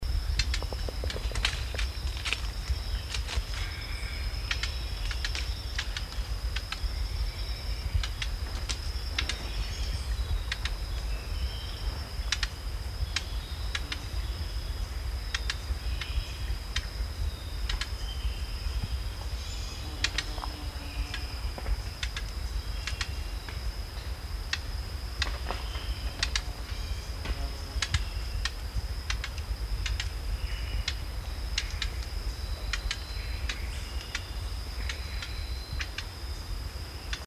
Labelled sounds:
Grey-breasted Wood Wren (Henicorhina leucophrys)
- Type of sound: call
- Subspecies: bangsi
- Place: Magdalena: San Lorenzo ridge, Sierra Nevada de Santa Marta, Colombia
- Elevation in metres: 1770
- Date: 2007-02-04 17:10